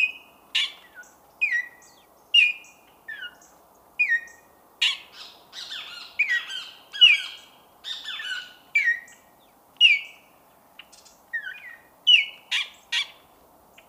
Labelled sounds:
Altamira Oriole (Icterus gularis)
- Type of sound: call